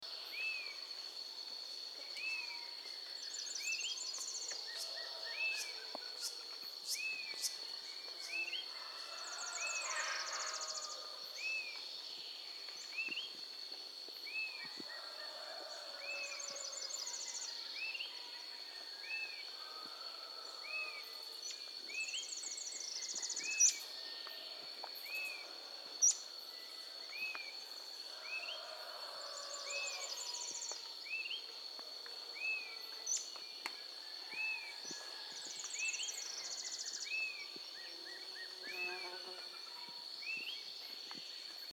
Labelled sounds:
Smoke-colored Pewee (Contopus fumigatus)
- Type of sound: Dawn song?, song
- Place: Plataforma, San Martin, Peru
- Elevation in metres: 1600
- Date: 2013-09-21 05:36